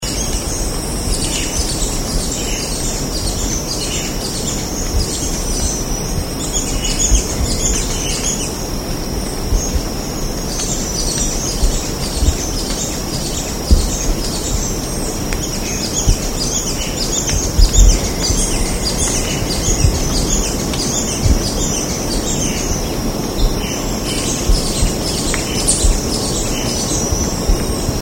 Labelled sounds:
Violet-fronted Brilliant (Heliodoxa leadbeateri)
- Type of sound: song
- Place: Serranía de Callejas, Parque Nacional Carrasco, depto. Cochabamba, Bolivia